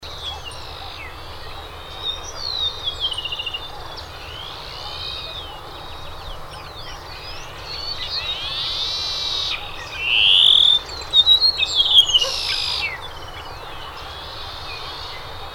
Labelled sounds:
Yellow-hooded Blackbird (Chrysomus icterocephalus)
- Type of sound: song
- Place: Humedal Laguna del Neuta, Soacha, Cundinamarca, Colombia
- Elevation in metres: 2600
- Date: 2003-05-24